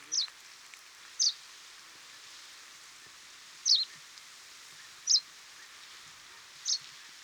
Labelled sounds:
Pallas's Reed Bunting (Emberiza pallasi)
- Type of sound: call
- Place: Argalant, Töv, Mongolia
- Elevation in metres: 1200
- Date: 2022-09-10 08:00